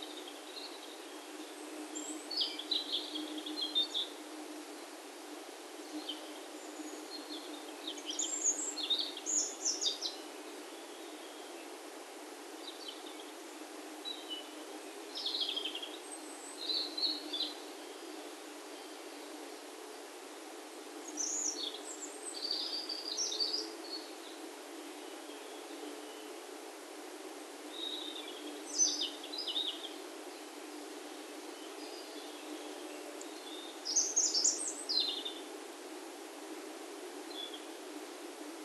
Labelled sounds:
European Robin (Erithacus rubecula)
- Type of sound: song